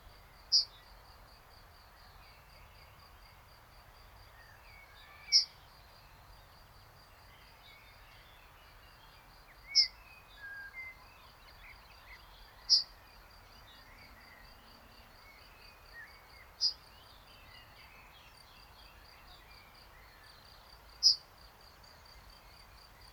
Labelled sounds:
Yellowhammer (Emberiza citrinella)
- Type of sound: call
- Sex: male
- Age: adult
- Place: Arrondissement de Gex (near Divonne-les-Bains), Ain, Auvergne-Rhône-Alpes, France
- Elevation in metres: 500
- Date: 2022-04-27 14:00